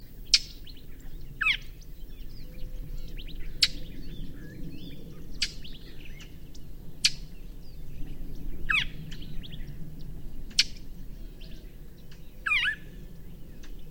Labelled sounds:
Long-billed Thrasher (Toxostoma longirostre)
- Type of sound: call
- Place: General Bravo, Nuevo León, Mexico
- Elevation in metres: 260
- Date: 2017-07-16 07:30
- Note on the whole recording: Wildtronics mono amplified DR05 two notes calls